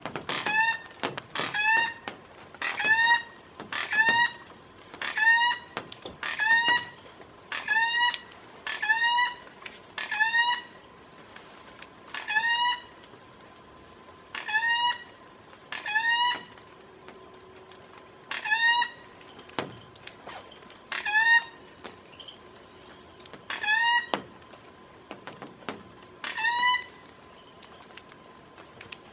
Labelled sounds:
Plate-billed Mountain Toucan (Andigena laminirostris)
- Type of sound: call
- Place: Reserva Natural la Planada, Resguardo Indígena Pialapi Pueblo viejo, Ricaurte, Nariño., Colombia
- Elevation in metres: 1400
- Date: 2018-05-30 13:10